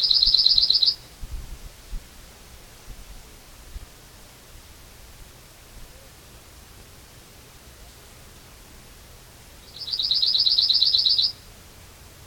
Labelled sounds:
Cirl Bunting (Emberiza cirlus)
- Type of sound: song